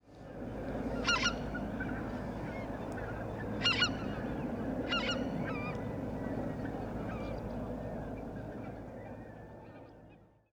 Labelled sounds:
Greater White-fronted Goose (Anser albifrons)
- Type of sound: flight call
- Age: adult
- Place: Eemdijk, Bunschoten, Utrecht, Netherlands
- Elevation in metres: 0
- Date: 2023-12-30 16:00
- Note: White-fronted goose flying. Down in the field feeding, flock of hundreds of white-faced barnacles. Also mixed with other species of Anser